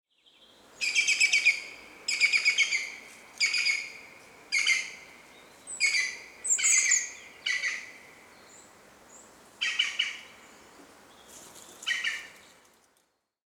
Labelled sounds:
European Green Woodpecker (Picus viridis)
- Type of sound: call
- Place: L'âne qui vole (near Cordes-sur-Ciel), Tarn, Occitanie, France
- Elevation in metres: 180
- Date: 2022-10-28 16:20